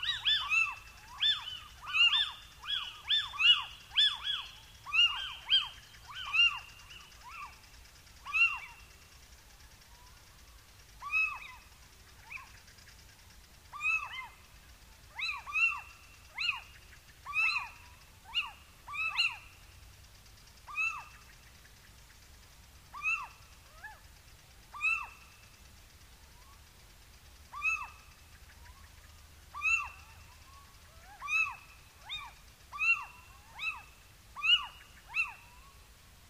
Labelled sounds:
Little Owl (Athene noctua)